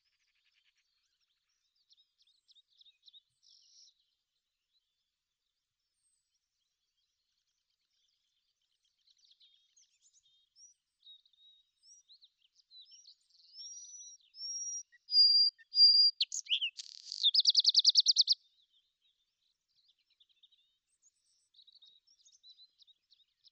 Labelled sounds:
Bluethroat (Luscinia svecica)
- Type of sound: song